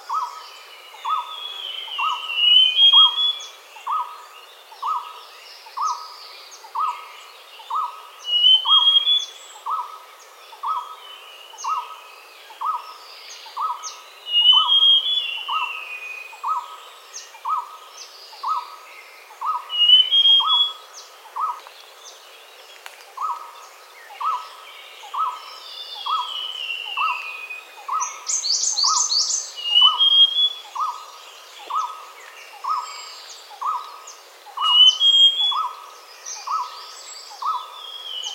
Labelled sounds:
Large Niltava (Niltava grandis)
- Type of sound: song